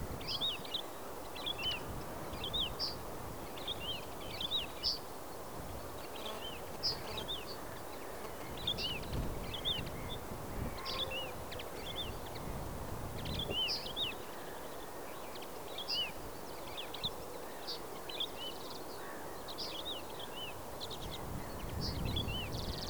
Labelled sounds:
Woodlark (Lullula arborea)
- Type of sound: flight call